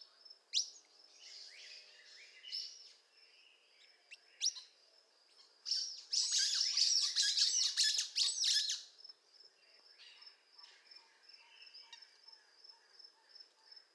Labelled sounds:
Rose-throated Becard (Pachyramphus aglaiae)
- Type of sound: call